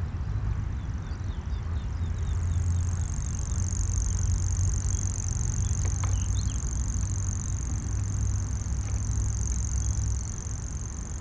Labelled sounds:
Common Grasshopper Warbler (Locustella naevia)
- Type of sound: song